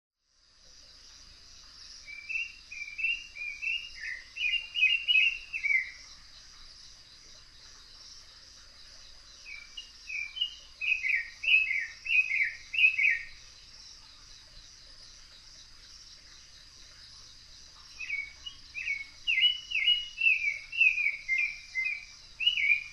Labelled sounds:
African Thrush (Turdus pelios)